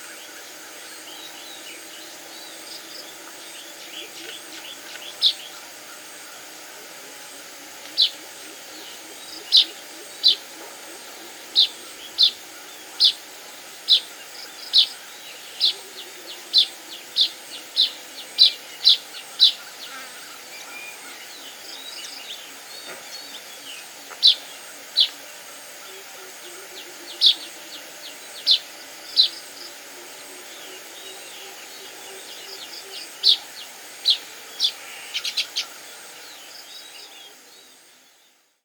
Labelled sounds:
Baya Weaver (Ploceus philippinus)
- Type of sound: call